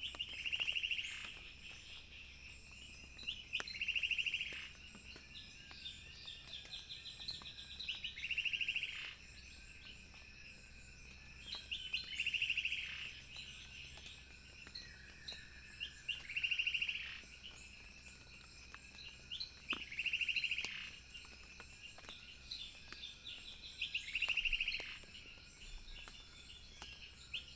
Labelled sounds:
Brown-rumped Foliage-gleaner (Automolus melanopezus)
- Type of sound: song